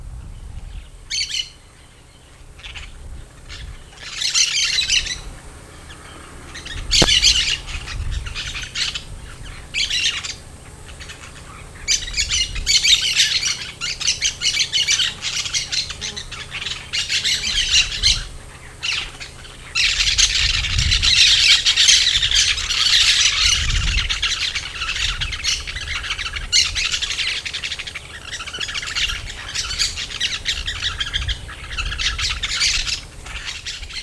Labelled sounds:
Yellow-chevroned Parakeet (Brotogeris chiriri)
- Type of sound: call
- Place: Noel Kempff Mercado National Park, Flor de Oro, Bolivia
- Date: 2002-12-05 11:34
- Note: Perch height 15 m. Distance to mike: 25 m. calls from group of 3-5 adults in a tree. Habitat: Evergreen lowland forest, Stream side. Ref: NKM13A375